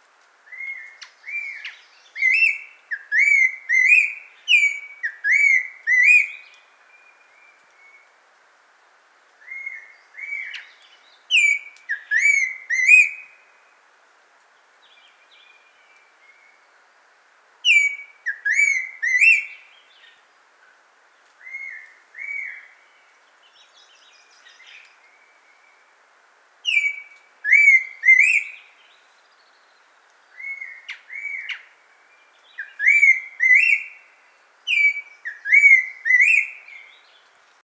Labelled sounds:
Barred Laughingthrush (Ianthocincla lunulata)
- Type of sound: song